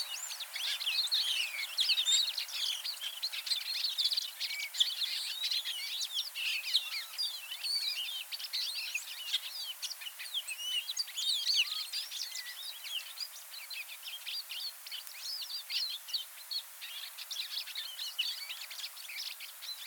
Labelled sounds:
Thick-billed Siskin (Spinus crassirostris)